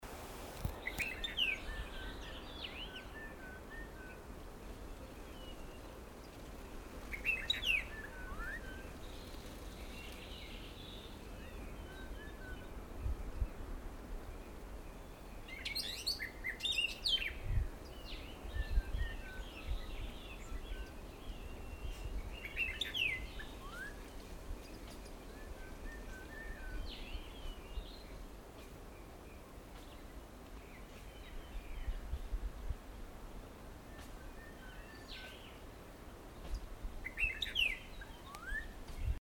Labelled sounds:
Black-bellied Starling (Notopholia corusca)
- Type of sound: song
- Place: Ponta do Ouro, Matutuíne, Mozambique
- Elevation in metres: 10
- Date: 2018-11-22 06:00